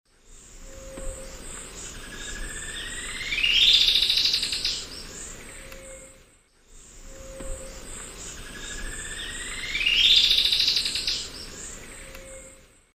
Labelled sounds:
Striped Woodcreeper (Xiphorhynchus obsoletus)
- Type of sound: song
- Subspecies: palliatus
- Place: Sucumbíos: 'Sacha Lodge', n bank Río Napo, Ecuador
- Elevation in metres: 220